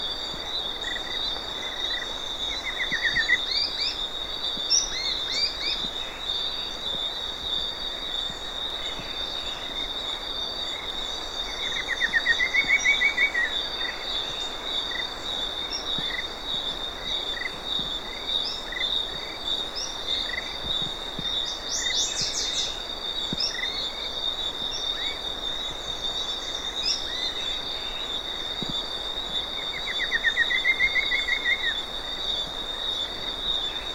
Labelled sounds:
Rusty-breasted Antpitta (Grallaricula ferrugineipectus)
- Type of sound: song
- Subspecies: ferrugineipectus
- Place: Turgua area, Aragua, Venezuela
- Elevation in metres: 800
- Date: 1997-07-19 07:00
- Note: ID certainty 100%. (Archiv. tape 61 side A track 33 seq. A)